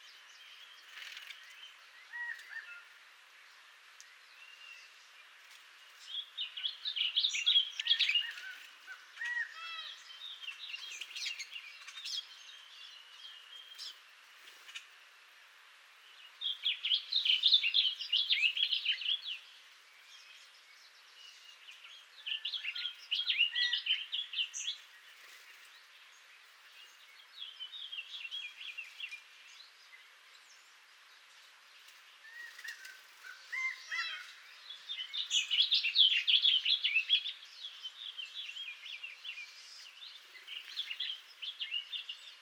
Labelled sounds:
Blue Grosbeak (Passerina caerulea)
- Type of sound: song